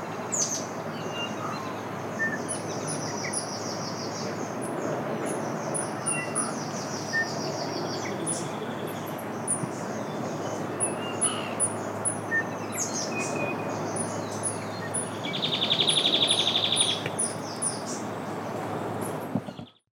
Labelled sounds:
Rifleman (Acanthisitta chloris)